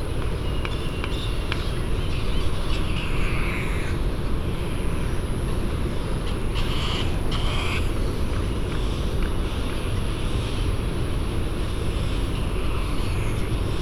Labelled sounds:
Bonin Petrel (Pterodroma hypoleuca)